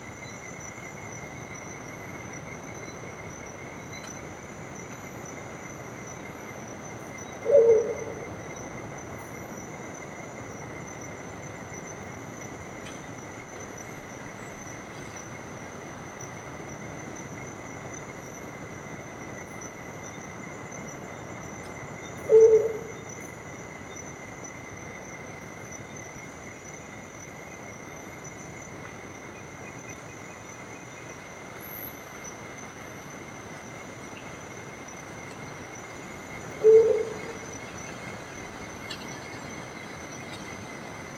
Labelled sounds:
Jamaican Owl (Asio grammicus)
- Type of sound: song